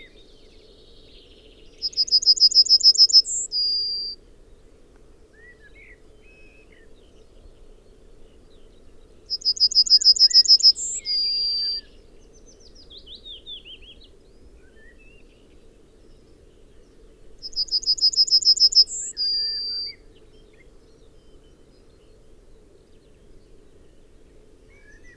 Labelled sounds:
Yellowhammer (Emberiza citrinella)
- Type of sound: song